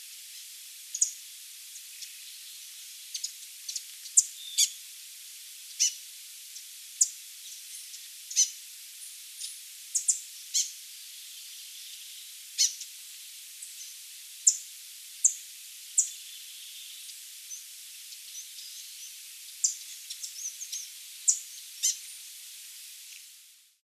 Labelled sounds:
Guira Tanager (Hemithraupis guira)
- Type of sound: song